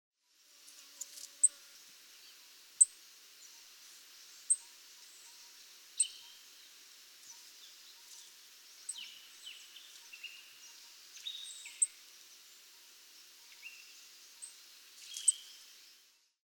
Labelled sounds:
Maroon-backed Accentor (Prunella immaculata)
- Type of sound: call
- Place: Eagle Nest, Lama camp area, Arrunachal Pradesh, India
- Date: 2018-03-30 09:00
- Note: Calls of several birds feeding on the ground within scrub